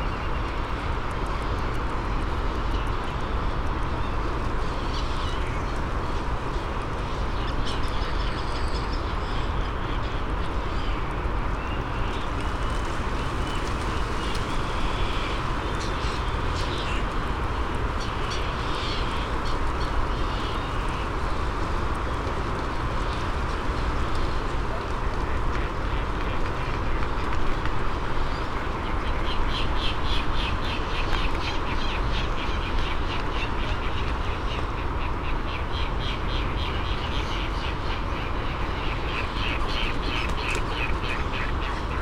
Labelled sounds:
Bonin Petrel (Pterodroma hypoleuca)